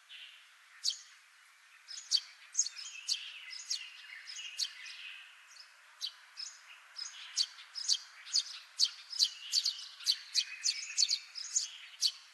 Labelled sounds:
Eurasian Tree Sparrow (Passer montanus)